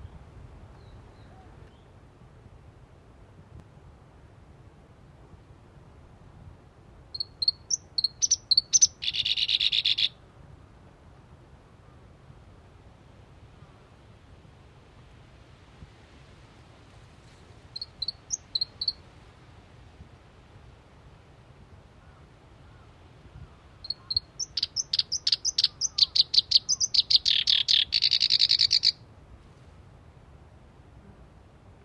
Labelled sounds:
Black-browed Reed Warbler (Acrocephalus bistrigiceps)
- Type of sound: song